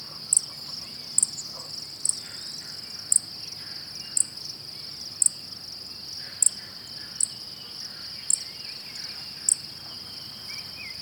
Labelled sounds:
Grasshopper Sparrow (Ammodramus savannarum)
- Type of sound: call
- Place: Grey Cloud Dunes SNA, Washington, Minnesota, United States
- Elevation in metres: 220
- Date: 2011-06-18 06:42
- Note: Calling from a tall forb in sandy tallgrass prairie